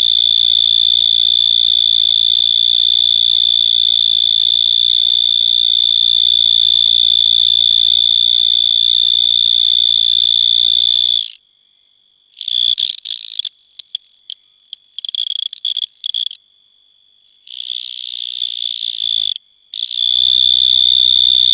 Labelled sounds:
Vineyard Mole-cricket (Gryllotalpa vineae)
- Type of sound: calling song